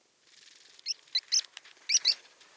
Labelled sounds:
Water Pipit (Anthus spinoletta)
- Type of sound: flight call, taking off
- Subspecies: blakistoni
- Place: Chandmani, Khovd, Mongolia
- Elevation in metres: 3400
- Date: 2022-08-28 10:00